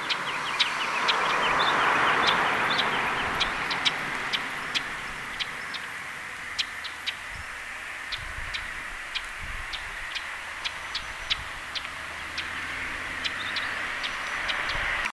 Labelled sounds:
Rusty Blackbird (Euphagus carolinus)
- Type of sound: call